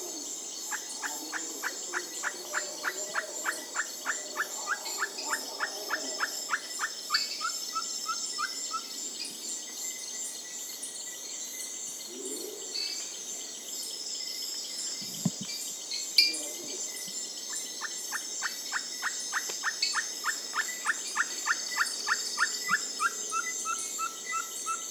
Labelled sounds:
Ferruginous Pygmy Owl (Glaucidium brasilianum)
- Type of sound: song, subsong
- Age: adult
- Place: Aruá - Observação de aves e natureza, Mata de São João, Bahia, Brazil
- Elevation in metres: 40
- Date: 2024-04-05 20:00